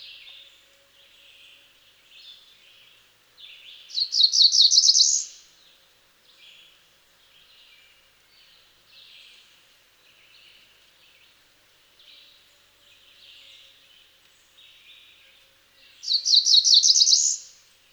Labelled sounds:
Cerulean Warbler (Setophaga cerulea)
- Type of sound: song